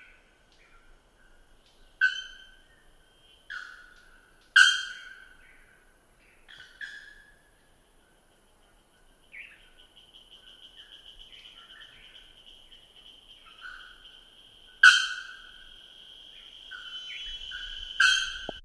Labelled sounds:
Bare-throated Bellbird (Procnias nudicollis)
- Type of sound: song